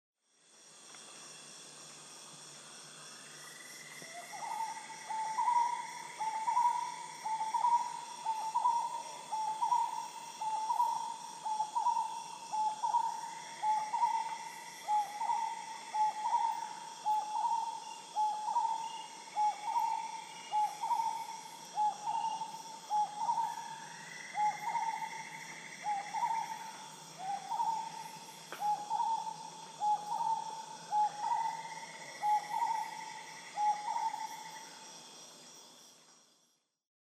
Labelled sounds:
Starred Wood Quail (Odontophorus stellatus)
- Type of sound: song
- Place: Senador Guiomard, Acre, Brazil
- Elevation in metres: 180
- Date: 2013-07-15 19:30